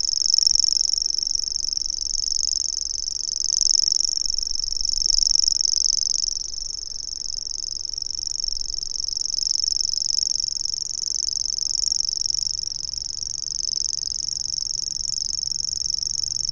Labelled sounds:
Common Grasshopper Warbler (Locustella naevia)
- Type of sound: song